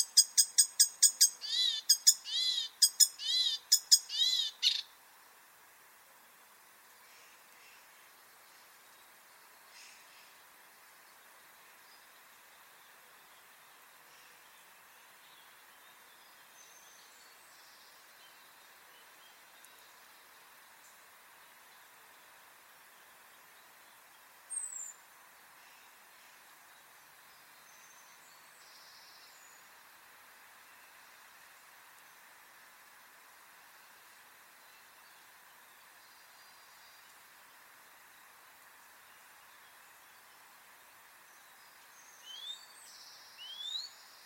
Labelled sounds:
Icterine Warbler (Hippolais icterina)
- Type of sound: song